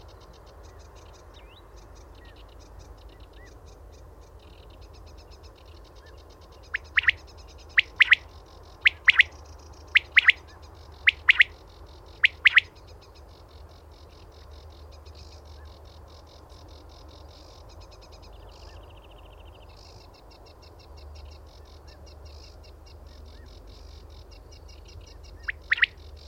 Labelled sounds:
Common Quail (Coturnix coturnix)
- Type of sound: song